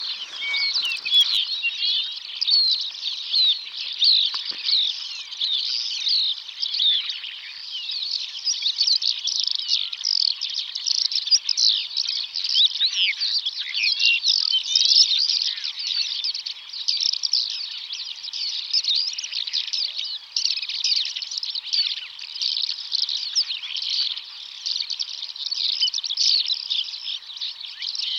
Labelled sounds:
Dupont's Lark (Chersophilus duponti)
- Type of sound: song
- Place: Campo de Belchite (near Codo), Zaragoza, Aragon, Spain
- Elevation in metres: 260
- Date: 2022-05-18 06:00